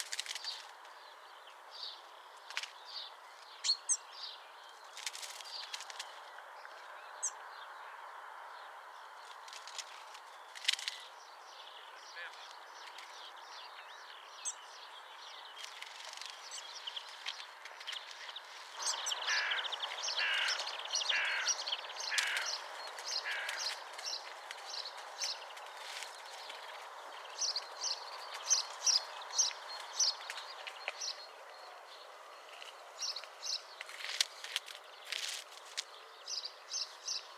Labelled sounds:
Common Chaffinch (Fringilla coelebs)